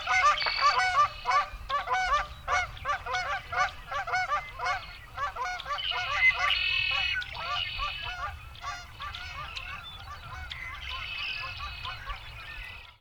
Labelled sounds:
Red-winged Blackbird (Agelaius phoeniceus)
- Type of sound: song
- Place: CR 42.5, Morgan County, Colorado, United States
- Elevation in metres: 1300
- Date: 2017-04-01 10:18
- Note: Two Canada Geese were calling while flying away